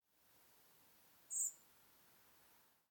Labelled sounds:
Common Blackbird (Turdus merula)
- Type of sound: flight call
- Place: Nordvik, Bergen, Vestland, Norway
- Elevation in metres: 20
- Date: 2020-10-05 07:00